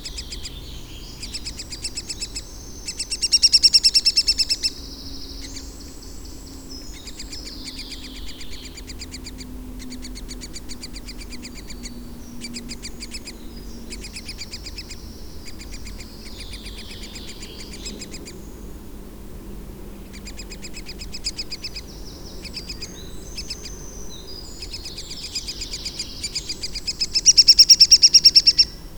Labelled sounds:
Middle Spotted Woodpecker (Dendrocoptes medius)
- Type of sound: begging call